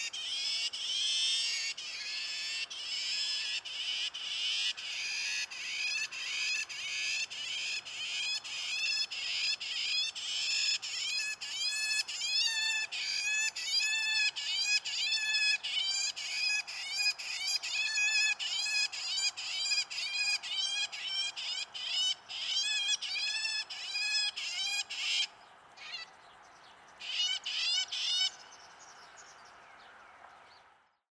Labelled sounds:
Loggerhead Shrike (Lanius ludovicianus)